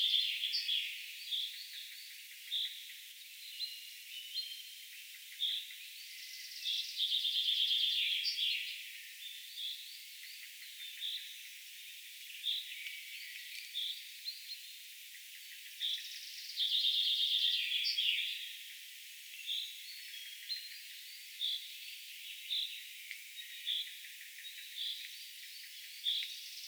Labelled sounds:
Common Chaffinch (Fringilla coelebs)